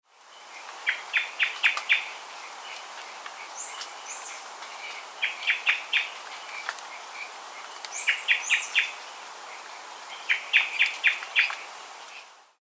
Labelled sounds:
Great Thrush (Turdus fuscater)
- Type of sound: call
- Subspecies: quindio
- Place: Esmeraldas: Cayapachupa, Cordillera de Toisán, Cotacachi-Cayapas Ecological Reserve, Ecuador
- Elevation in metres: 3200